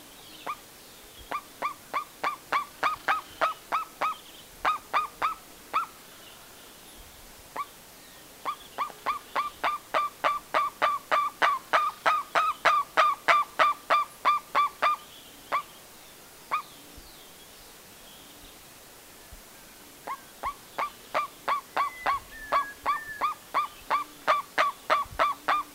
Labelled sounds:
Band-tailed Guan (Penelope argyrotis)
- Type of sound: alarm call